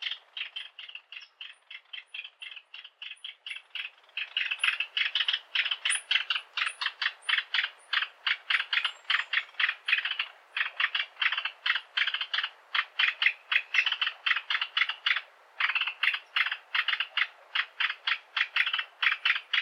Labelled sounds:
Plain-tailed Wren (Pheugopedius euophrys)
- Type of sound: call